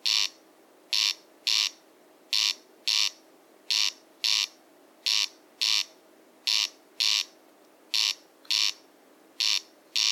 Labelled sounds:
Corn Crake (Crex crex)
- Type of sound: song